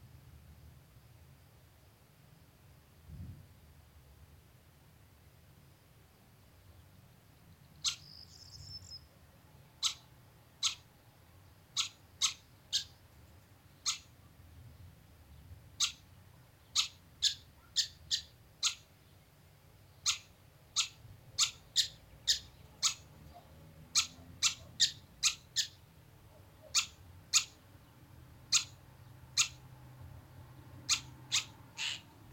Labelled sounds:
Spotless Starling (Sturnus unicolor)
- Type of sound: alarm call